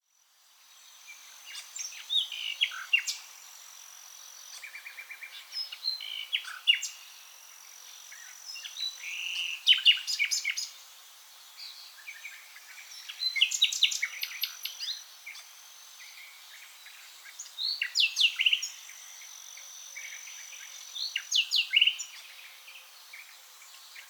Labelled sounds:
Common Nightingale (Luscinia megarhynchos)
- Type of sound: song
- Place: Torano, TE, Italy
- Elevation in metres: 190
- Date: 2016-05-11 18:30